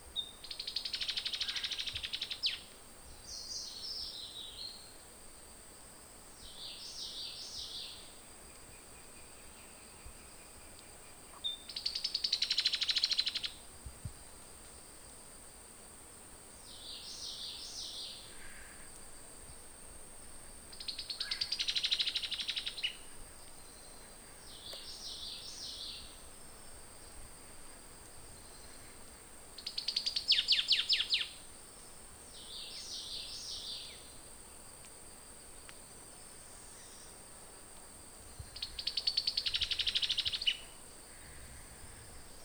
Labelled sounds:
Abert's Towhee (Melozone aberti)
- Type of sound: call, song
- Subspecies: aberti
- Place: Las Cienegas National Conservation Area (Empire Gulch), Pima County, Arizona, United States
- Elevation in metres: 1400
- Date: 2011-08-19 10:04
- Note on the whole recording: Individual No 2, 2nd cut; [previously used subspecies 'vorhiesi' used by Phillips et al. not used by IOC]